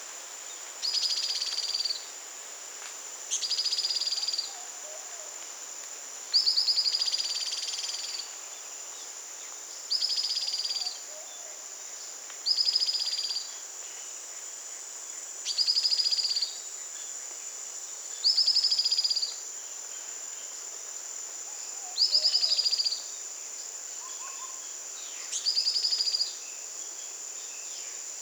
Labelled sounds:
White-lored Tyrannulet (Ornithion inerme)
- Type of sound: call